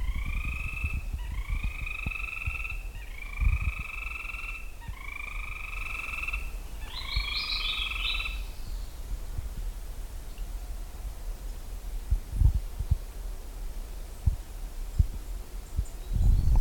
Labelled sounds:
Brown-capped Vireo (Vireo leucophrys)